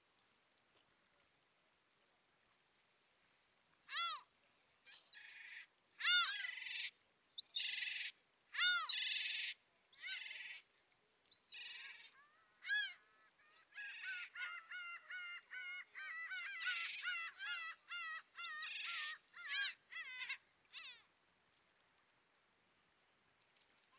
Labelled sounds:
Black-tailed Gull (Larus crassirostris)